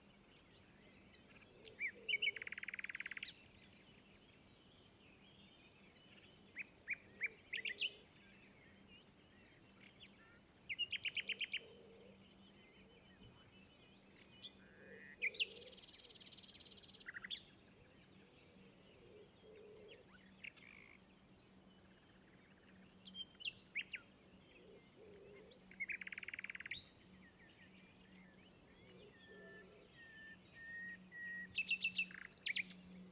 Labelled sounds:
Common Nightingale (Luscinia megarhynchos)
- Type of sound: song